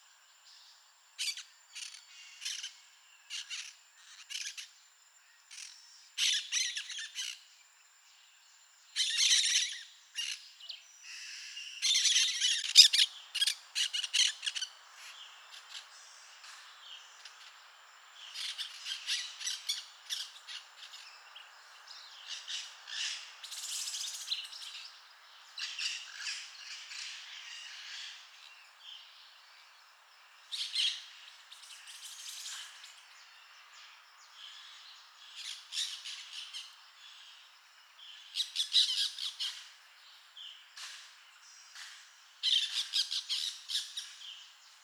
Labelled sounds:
Orange-fronted Parakeet (Eupsittula canicularis)
- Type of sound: call